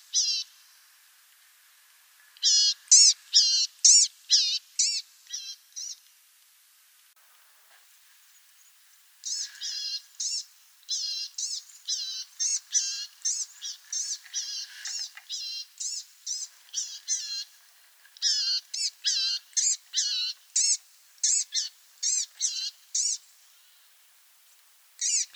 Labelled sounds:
Blue-grey Gnatcatcher (Polioptila caerulea)